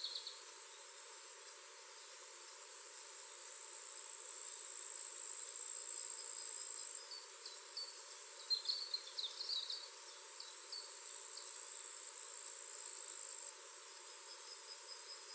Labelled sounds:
European Robin (Erithacus rubecula)
- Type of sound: song